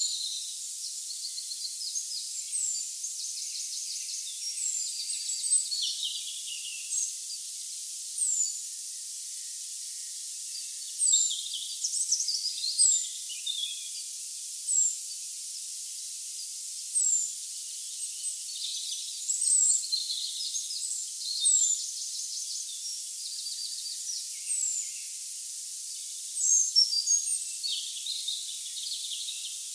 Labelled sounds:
European Robin (Erithacus rubecula)
- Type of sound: alarm call